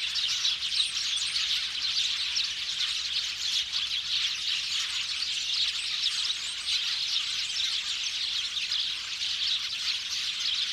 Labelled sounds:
Eurasian Tree Sparrow (Passer montanus)